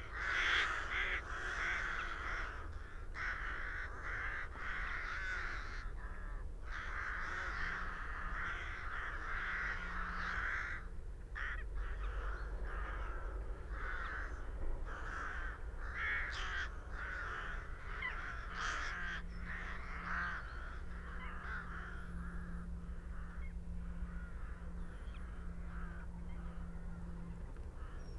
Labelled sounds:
Rook (Corvus frugilegus)